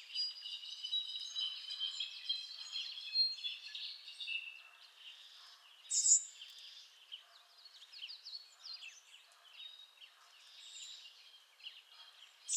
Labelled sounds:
Brown-backed Solitaire (Myadestes occidentalis)
- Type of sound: song